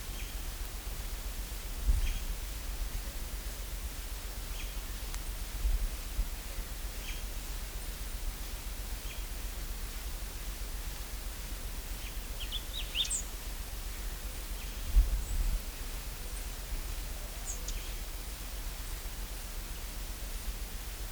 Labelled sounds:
Short-billed Honeycreeper (Cyanerpes nitidus)
- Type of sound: call